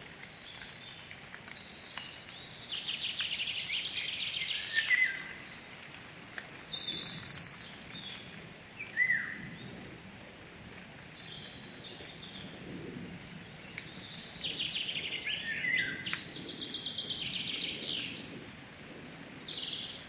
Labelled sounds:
Eurasian Golden Oriole (Oriolus oriolus)
- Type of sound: song